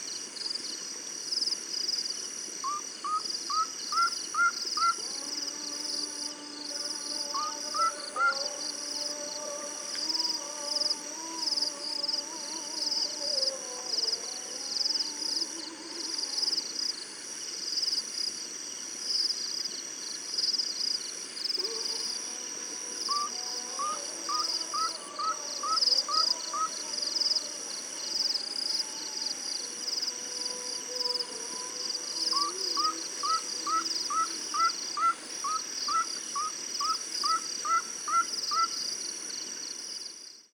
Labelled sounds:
Pale-vented Bush-hen (Amaurornis moluccana)
- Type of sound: call